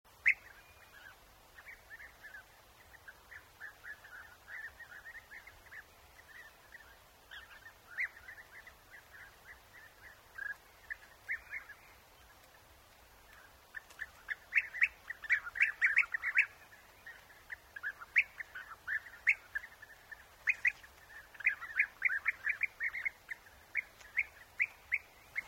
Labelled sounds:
European Bee-eater (Merops apiaster)
- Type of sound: call, flight call
- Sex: female, male
- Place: espartinas, sevilla, andalucía, Spain
- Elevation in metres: 140
- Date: 2017-05-14
- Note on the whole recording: Parte 11 de 12. Colonia de abejarucos en un talud arenoso al pie de una alambrada la cual utilizan las aves para procesar las abejas que capturan y extraer el aguijón. En el momento de la grabación las aves estaban pleno proceso de cortejo